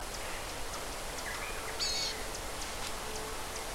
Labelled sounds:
Blue-grey Gnatcatcher (Polioptila caerulea)
- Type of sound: call
- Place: Volcán del Fuego, Jalisco, Mexico
- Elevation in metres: 1200
- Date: 2002-03-25 18:00
- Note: ID certainty 100%. (Archiv. tape 141 side B track 47 seq. A)